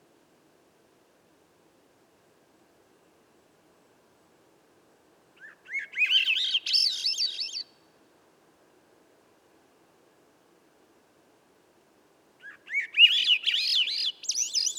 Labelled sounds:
Swainson's Thrush (Catharus ustulatus)
- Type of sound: song